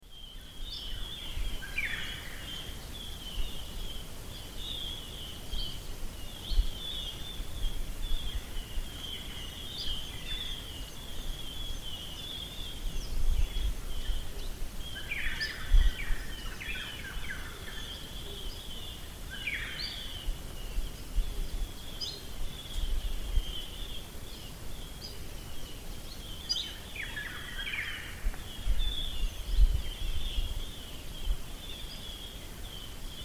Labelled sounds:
Ethiopian Oriole (Oriolus monacha)
- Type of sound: song
- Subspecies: monacha
- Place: Menagesha National Forest, Ethiopia
- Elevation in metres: 2600
- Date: 2010-12-18 8:00